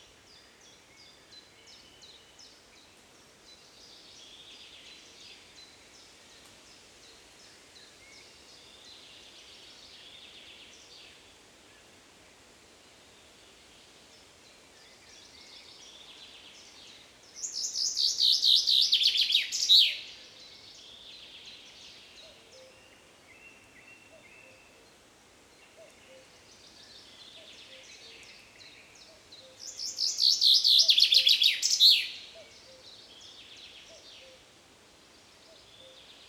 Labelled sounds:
Common Chaffinch (Fringilla coelebs)
- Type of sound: song